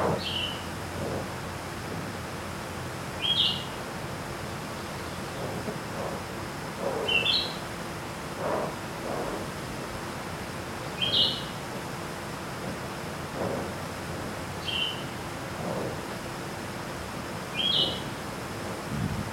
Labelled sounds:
Andean Solitaire (Myadestes ralloides)
- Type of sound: song